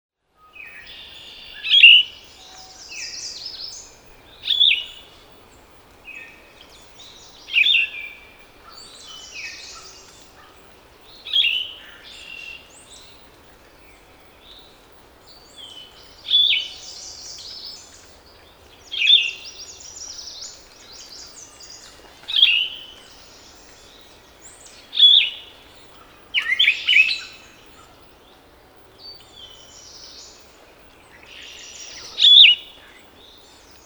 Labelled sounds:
Yellow-throated Vireo (Vireo flavifrons)
- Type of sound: song
- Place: Barn Island Wildlife Management Area, New London Co., Connecticut, United States
- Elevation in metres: 3
- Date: 2010-05-08 10:20